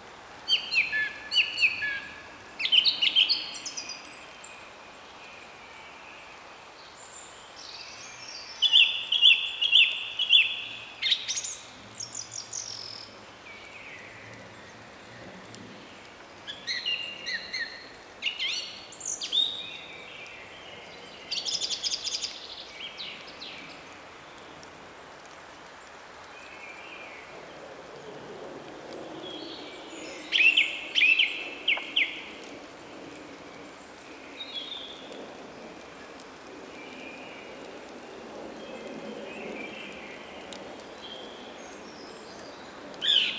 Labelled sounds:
Song Thrush (Turdus philomelos)
- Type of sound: song